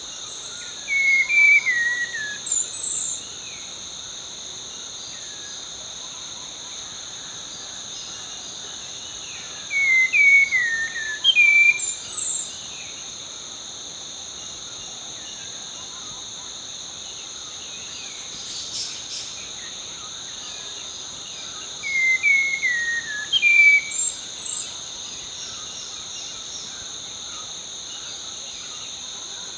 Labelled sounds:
Spot-winged Thrush (Geokichla spiloptera)
- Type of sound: song
- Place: Kitulgala, Sri Lanka
- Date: 2022-02-24 08:47
- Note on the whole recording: Same individual as my recording 7 minutes apart